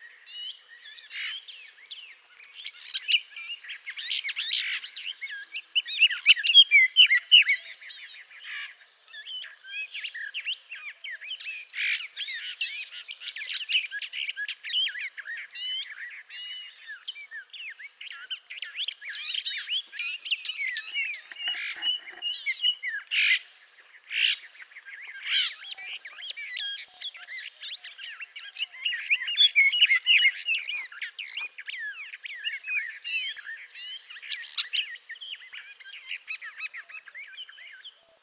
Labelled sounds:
Blue-grey Gnatcatcher (Polioptila caerulea)